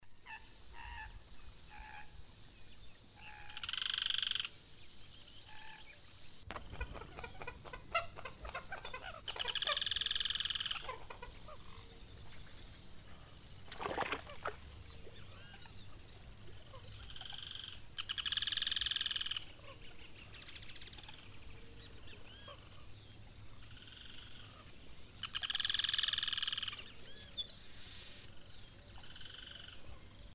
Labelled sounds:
Yellow-chinned Spinetail (Certhiaxis cinnamomeus)
- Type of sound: song
- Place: Reserva Ecológica de Guapiaçu, RJ, Brazil
- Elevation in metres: 30
- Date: 2006-10-16 09:30